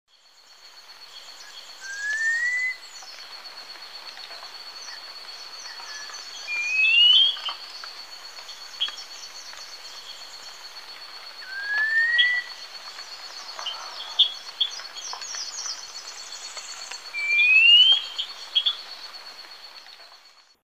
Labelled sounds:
Black-winged Saltator (Saltator atripennis)
- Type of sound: call
- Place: Pichincha: Mindo area, Ecuador
- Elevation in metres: 1250